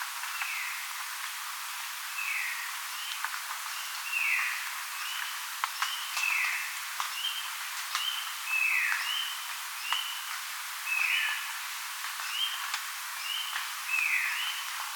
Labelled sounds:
White-chested Alethe (Chamaetylas fuelleborni)
- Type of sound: call
- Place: Dibililo camp, Mafwemiro forest, Mpwapwa, Dodoma Region, Tanzania
- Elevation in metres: 1972
- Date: 2019-06-23 06:25